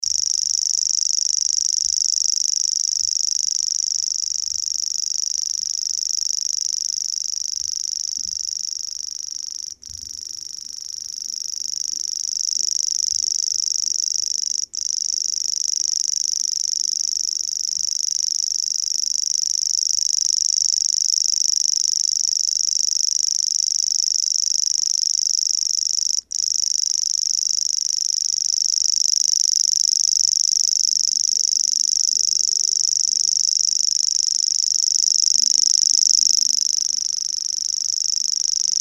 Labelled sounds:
Common Grasshopper Warbler (Locustella naevia)
- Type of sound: song
- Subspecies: naevia
- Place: Vaage, Sandsöy, Möre og Romsdal, Norway
- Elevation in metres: 25
- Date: 2011-05-08